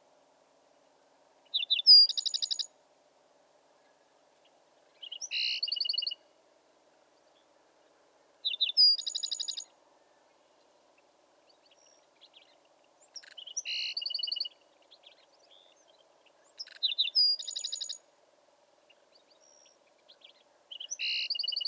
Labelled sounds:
Black-throated Sparrow (Amphispiza bilineata)
- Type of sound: dawn song